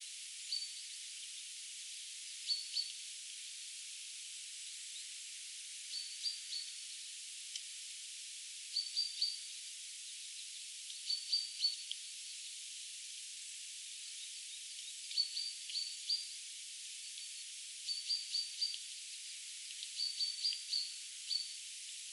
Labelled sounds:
Common Chaffinch (Fringilla coelebs)
- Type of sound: 'pink'
- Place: Siebentischwald, Augsburg, Bavarian Swabia, Bavaria, Germany
- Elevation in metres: 500
- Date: 2014-10-18 08:30
- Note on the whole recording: in a "river-side--aerea" in mixed forest -- sound was trapped --should be same bird as XC199617